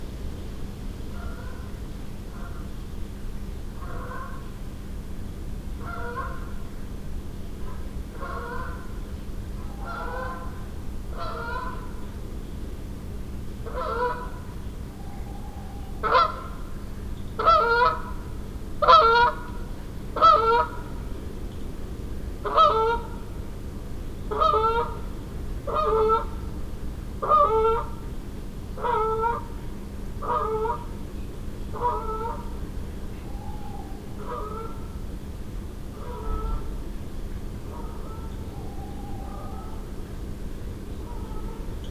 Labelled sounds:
Canada Goose (Branta canadensis)
- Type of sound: flight call, nocturnal flight call
- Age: adult
- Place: Eaton Bray, Central Bedfordshire, England, United Kingdom
- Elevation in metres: 100
- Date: 2020-04-09 23:27